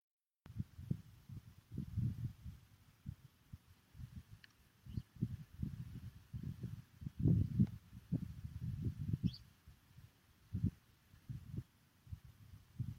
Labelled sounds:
Richard's Pipit (Anthus richardi)
- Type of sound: call
- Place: Roz-sur-Couesnon, Ille-et-Vilaine, Bretagne, France
- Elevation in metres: 0
- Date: 2019-12-07 10:00